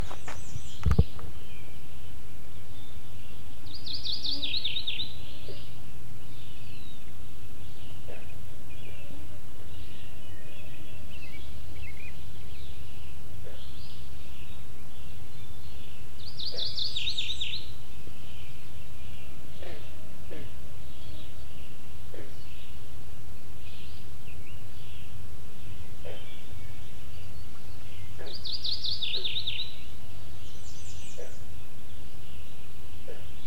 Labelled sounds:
Mourning Warbler (Geothlypis philadelphia)
- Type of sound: song
- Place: Five Houses Road, Corner Marsh, Canada
- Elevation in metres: 40
- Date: 2020-06-20 05:29